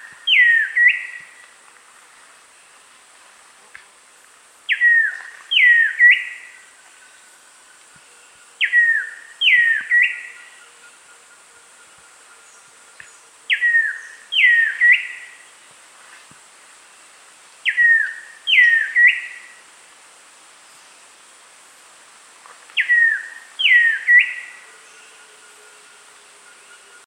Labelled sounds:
African Emerald Cuckoo (Chrysococcyx cupreus)
- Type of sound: song